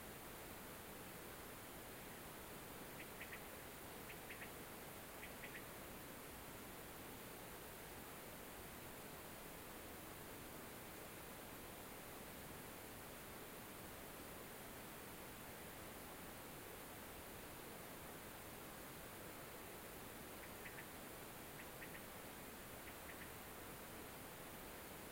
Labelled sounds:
Common Quail (Coturnix coturnix)
- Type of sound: song
- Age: adult
- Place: Dubrava, Brescki rajon, Brest Region, Belarus
- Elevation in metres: 160
- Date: 2021-06-15 03:08